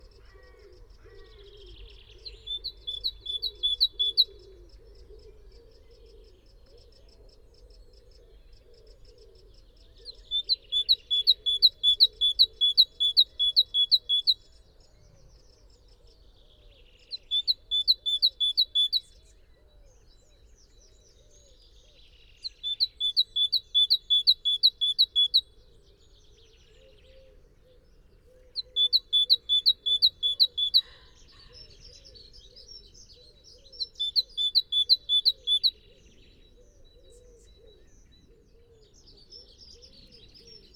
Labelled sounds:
Great Tit (Parus major)
- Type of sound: call
- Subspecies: newtoni
- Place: Ryedale District, (near Helperthorpe), North Yorkshire, England, United Kingdom
- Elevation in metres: 80
- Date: 2019-04-02 06:23